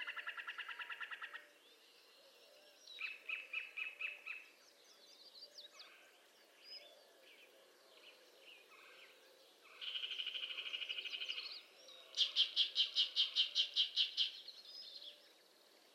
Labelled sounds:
Yellow-breasted Chat (Icteria virens)
- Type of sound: song